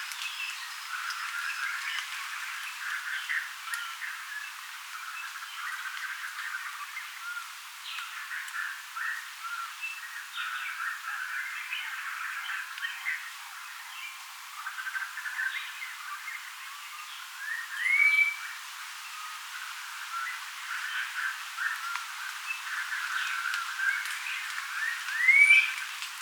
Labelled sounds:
Tanzanian Illadopsis (Illadopsis distans)
- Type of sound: song